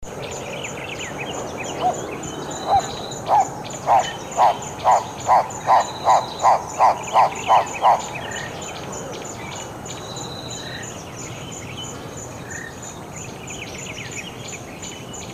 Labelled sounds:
Fischer's Turaco (Tauraco fischeri)
- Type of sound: song
- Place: Arabuko-Sokoke Forest, Kenya
- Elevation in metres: 0
- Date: 2010-08-18